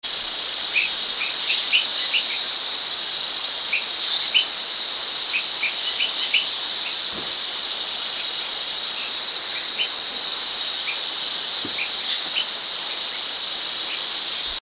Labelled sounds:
Ashy Bulbul (Hemixos flavala)
- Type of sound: song
- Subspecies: flavala
- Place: Trashigang, Bhutan
- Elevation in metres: 2100
- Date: 2012-11-22 10:30
- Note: Several birds in a group next to the road